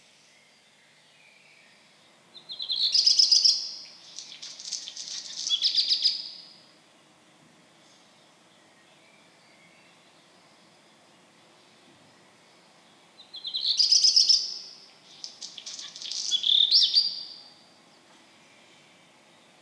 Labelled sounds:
Black Redstart (Phoenicurus ochruros)
- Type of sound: nocturnal flight call